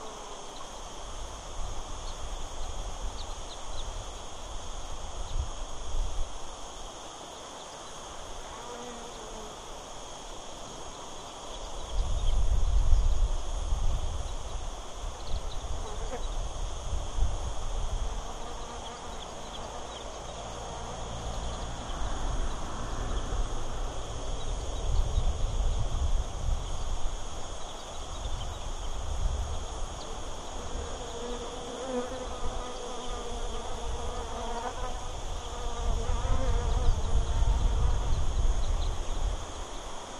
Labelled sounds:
Red Crossbill (Loxia curvirostra)